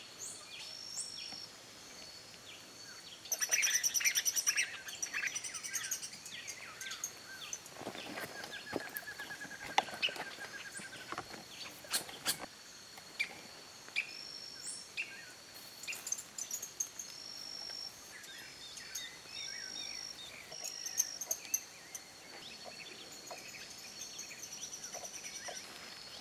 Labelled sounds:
White-wedged Piculet (Picumnus albosquamatus)
- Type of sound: call
- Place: Foz do rio Sucupira, Porto Franco, Maranhão, Brazil
- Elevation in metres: 140
- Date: 2022-12-06 6:41